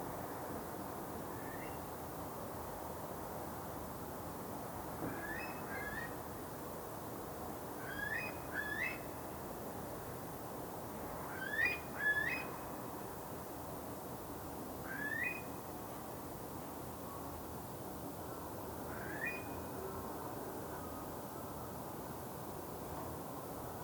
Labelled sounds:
Eurasian Curlew (Numenius arquata)
- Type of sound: flight call
- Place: Arnhem, Arnhem, Gelderland, Netherlands
- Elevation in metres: 10
- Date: 2015-11-01 01:31